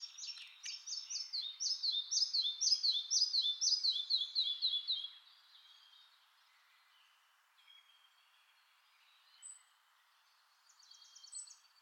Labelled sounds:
Red-breasted Flycatcher (Ficedula parva)
- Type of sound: alarm call, call, song
- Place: Årike Fyris, Uppsala, Sweden
- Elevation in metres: 30
- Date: 2021-06-01 06:00